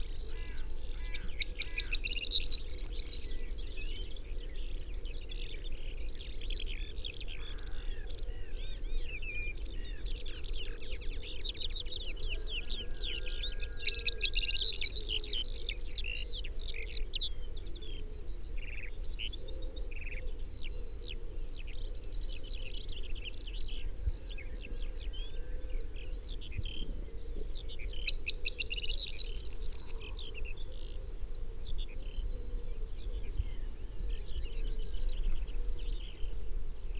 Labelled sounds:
Corn Bunting (Emberiza calandra)
- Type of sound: song